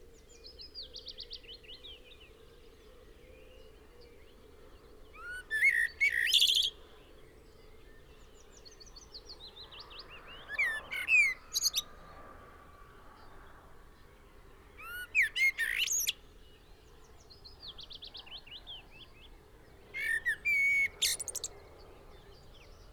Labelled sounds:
Common Blackbird (Turdus merula)
- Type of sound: song